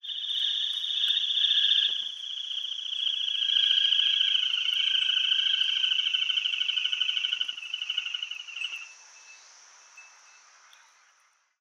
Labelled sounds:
Black-tailed Crake (Zapornia bicolor)
- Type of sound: song
- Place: Tham Soi, Xiangkhouang, Laos
- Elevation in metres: 1300
- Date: 2023-02-11 14:00